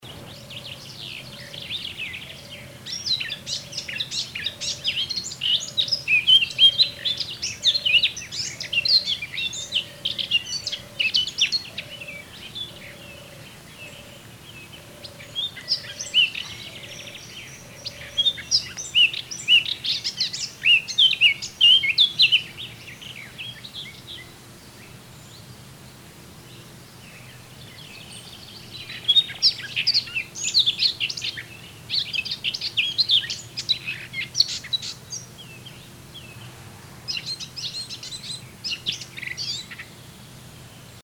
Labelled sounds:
Eurasian Blackcap (Sylvia atricapilla)
- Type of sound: song
- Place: La Grande Bougreliére, Pays de la Loire, France
- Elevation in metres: 100
- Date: 2010-07-15 08:55